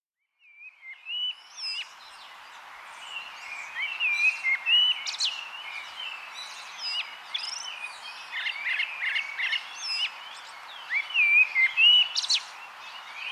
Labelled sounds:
Great Thrush (Turdus fuscater)
- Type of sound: song
- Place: Los Frailes area, Merida 3000 -, Venezuela
- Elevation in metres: 3100
- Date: 2007-08-10 06:30